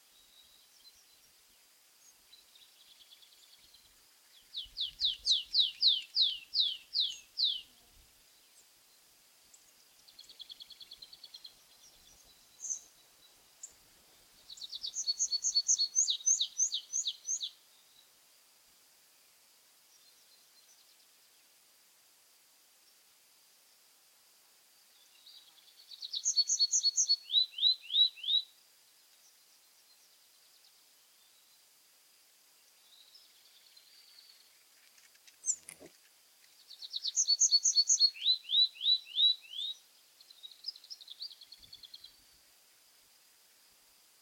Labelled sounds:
Semicollared Flycatcher (Ficedula semitorquata)
- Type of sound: song